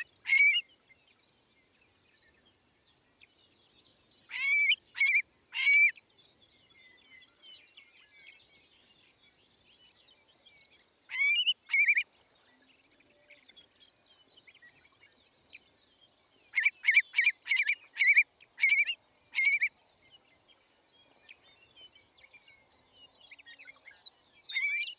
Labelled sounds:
Long-billed Curlew (Numenius americanus)